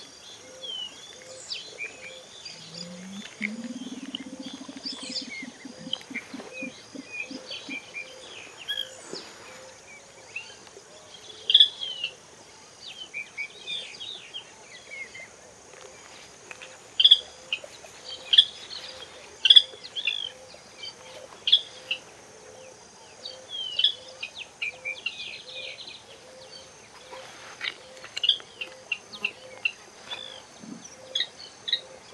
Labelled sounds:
Blackish Rail (Pardirallus nigricans)
- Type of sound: call
- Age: adult
- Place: Taquaral de Goiás, Taquaral de Goiás, Goiás, Brazil
- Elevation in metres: 750
- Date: 2022-03-03 8:51